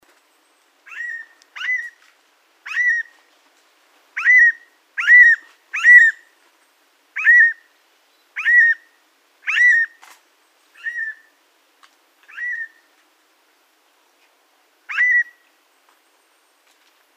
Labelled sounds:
Subtropical Cacique (Cacicus uropygialis)
- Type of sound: call
- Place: ACP Abra Patricia-Alto Nieva, San Martín, Peru
- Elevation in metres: 1950
- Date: 2009-12-18 09:45